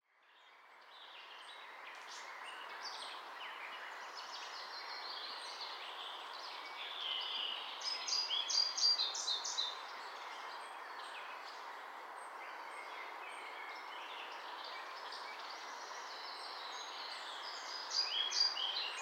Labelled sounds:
European Pied Flycatcher (Ficedula hypoleuca)
- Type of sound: song
- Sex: male
- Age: adult
- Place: Jakobsberg, Järfälla Municipality, Stockholm County, Sweden
- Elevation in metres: 30
- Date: 2022-05-14 08:00